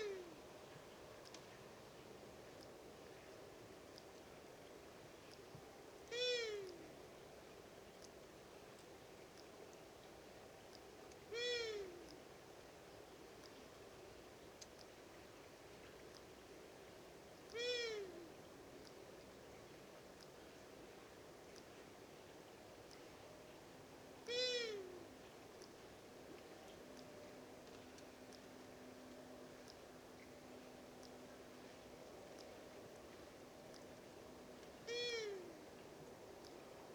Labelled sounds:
Long-eared Owl (Asio otus)